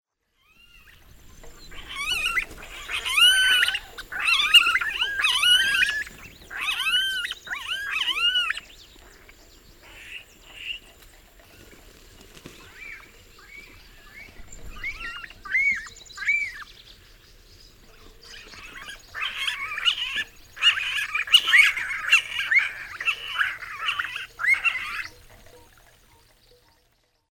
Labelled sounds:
Smooth-billed Ani (Crotophaga ani)
- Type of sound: interaction calls
- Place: Manabí: La Segua marsh (Chone lakes), Ecuador
- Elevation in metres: 20